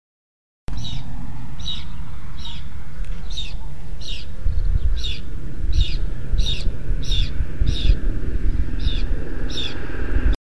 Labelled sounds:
Whiskered Tern (Chlidonias hybrida)
- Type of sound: call
- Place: El Baix Ebre (near Deltebre), Tarragona, Catalunya, Spain
- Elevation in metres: 0
- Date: 2014-08-15 11:30
- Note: Recorded while the tern was flying over ditches to find (cray)fish)